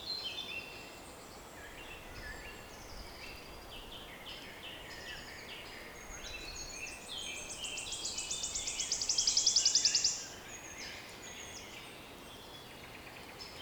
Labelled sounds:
Wood Warbler (Phylloscopus sibilatrix)
- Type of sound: song